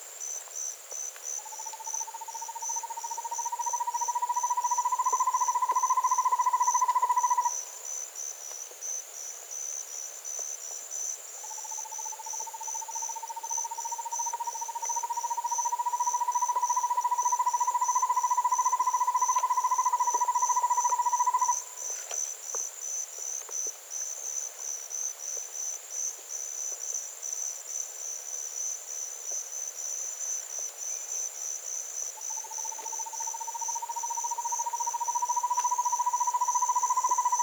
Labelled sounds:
Buff-fronted Owl (Aegolius harrisii)
- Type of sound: song
- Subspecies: harrisii
- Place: Macara, Macara, Loja, Ecuador
- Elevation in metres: 500
- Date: 2023-02-04 20:00